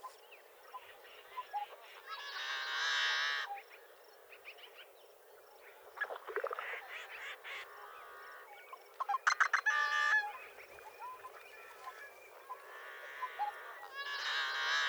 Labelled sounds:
Yellow-headed Blackbird (Xanthocephalus xanthocephalus)